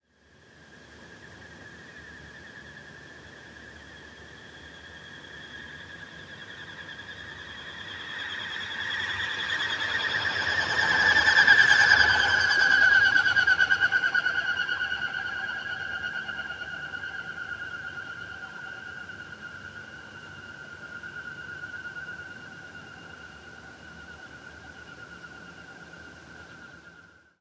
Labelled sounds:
Common Goldeneye (Bucephala clangula)
- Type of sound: wing beats
- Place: Sönnerstgrundet, Umeå, Västerbottens län, Sweden
- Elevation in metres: 0
- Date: 2023-10-28 06:30